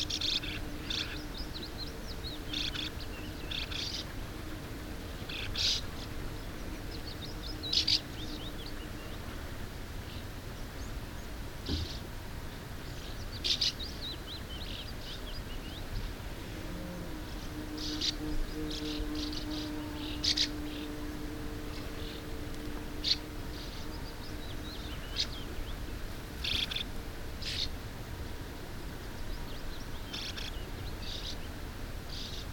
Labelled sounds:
Sand Martin (Riparia riparia)